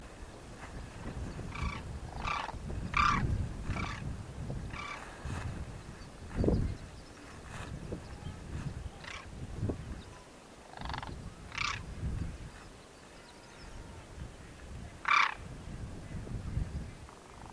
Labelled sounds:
Demoiselle Crane (Grus virgo)
- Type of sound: call
- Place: Baatsagaan, Bayankhongor, Mongolia
- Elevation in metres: 1300
- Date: 2017-05-26 20:00